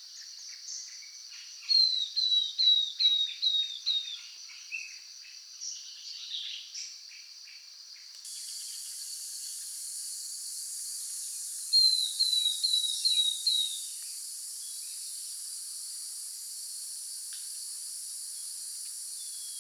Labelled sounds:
Northern Beardless Tyrannulet (Camptostoma imberbe)